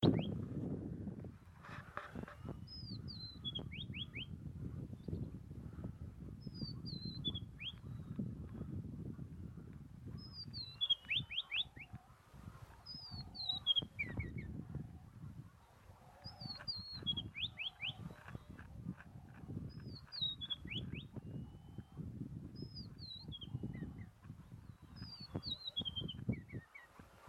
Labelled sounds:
Chestnut-vented Warbler (Curruca subcoerulea)
- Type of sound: call
- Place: Cypherwater, Brandfort, Free State, South Africa
- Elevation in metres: 1400
- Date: 2016-09-20 08:00
- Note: recorded with voice recorder. Imitates Rufousnaped lark